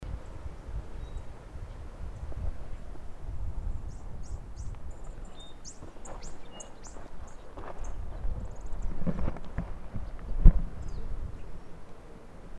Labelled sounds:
Pampa Finch (Embernagra platensis)
- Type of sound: song
- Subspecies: olivascens
- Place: Rio Seco, Yavi, Jujuy, Argentina
- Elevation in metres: 3500
- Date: 2012-02-14 15:00
- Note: Song in flight (display). The nominal subspecies (E. p. platensis) just don't do it... (a flight display or a song flying in display)